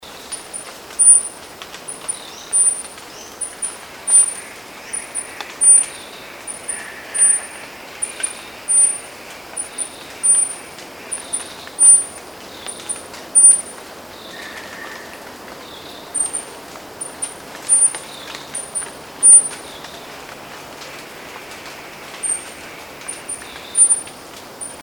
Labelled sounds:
Bornean Stubtail (Urosphena whiteheadi)
- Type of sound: song
- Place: Mempening Trail, Mount Kinabalu, Sabah, Borneo, Malaysia
- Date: 2008-07-02